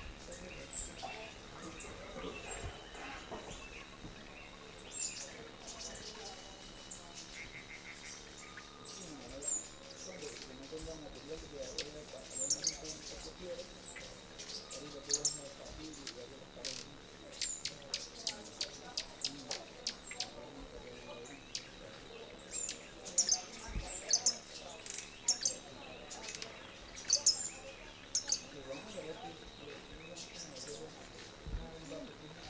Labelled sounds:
Sierra Nevada Brushfinch (Arremon basilicus)
- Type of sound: song